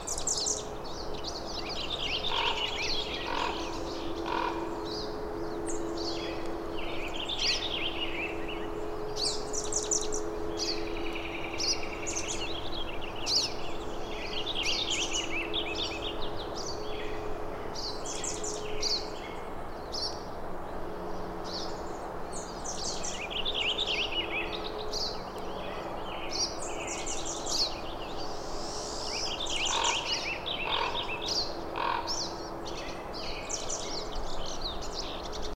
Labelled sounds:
Chestnut-backed Chickadee (Poecile rufescens)
- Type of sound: Recorded on a Marantz PMD661 recorder using a Sennheiser ME66 microphone. playback-used:no